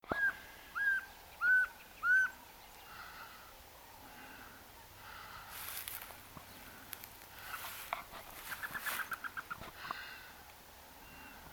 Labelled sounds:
Common Scimitarbill (Rhinopomastus cyanomelas)
- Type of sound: call
- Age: adult
- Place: Kareeboombult veld, Hoopstad, Free State, South Africa
- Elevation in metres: 1300
- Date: 2021-04-20 08:00